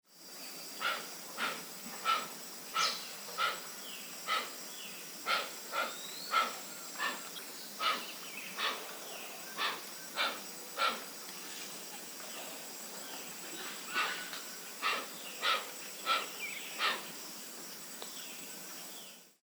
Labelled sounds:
Hoatzin (Opisthocomus hoazin)
- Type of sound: call
- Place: ARCC, Madre de Dios, Peru
- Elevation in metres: 240
- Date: 2013-02-26 09:17